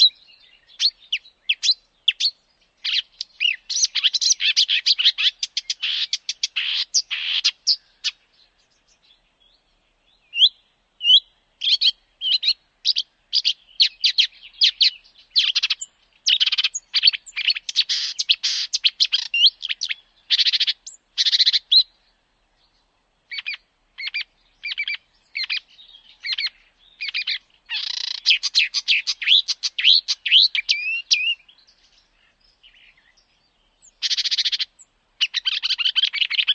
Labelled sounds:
Marsh Warbler (Acrocephalus palustris)